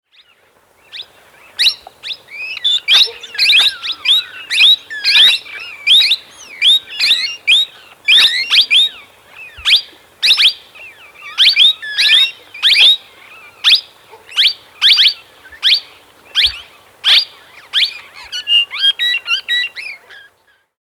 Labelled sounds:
Plum-headed Parakeet (Psittacula cyanocephala)
- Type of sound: call
- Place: Ranthambore, Rajastan, India
- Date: 2001-12-28